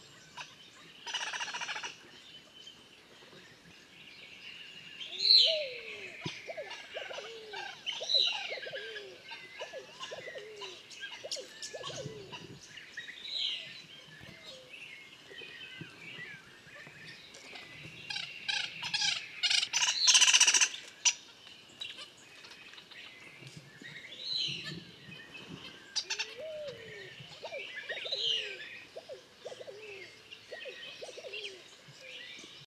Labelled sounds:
Pale-billed Woodpecker (Campephilus guatemalensis)
- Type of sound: call